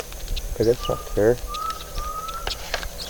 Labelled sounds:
Undulated Tinamou (Crypturellus undulatus)
- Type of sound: Call
- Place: Northern Pantanal near Pixain, Brazil
- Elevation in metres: 105
- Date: 2006-10-20
- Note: Ciliary forest following the pond